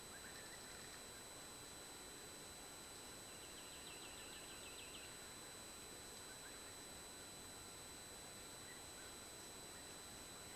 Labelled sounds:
Eurasian Curlew (Numenius arquata)
- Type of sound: call, flight call, nocturnal, song
- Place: Hov, Uppsala, Uppsala län, Sweden
- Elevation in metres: 30
- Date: 2019-04-27 02:00
- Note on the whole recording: The typical Curlew call and song lasted for at least three minutes, probably migrated over the area